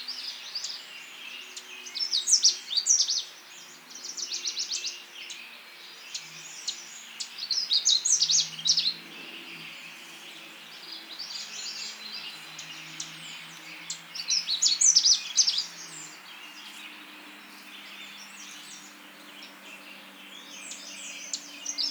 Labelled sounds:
Canada Warbler (Cardellina canadensis)